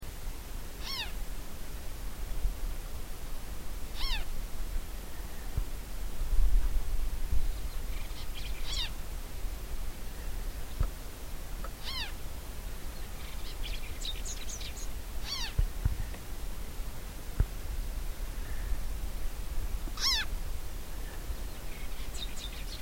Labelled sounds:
Lark-like Bunting (Emberiza impetuani)
- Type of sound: alarm call
- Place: Tarkastad, Stormberg District, Eastern Cape, South Africa
- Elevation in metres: 1200
- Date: 2016-06-22 16:00